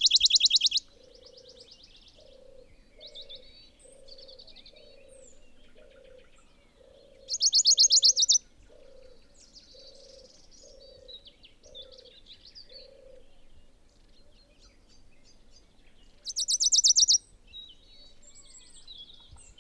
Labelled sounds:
Western Bonelli's Warbler (Phylloscopus bonelli)
- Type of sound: song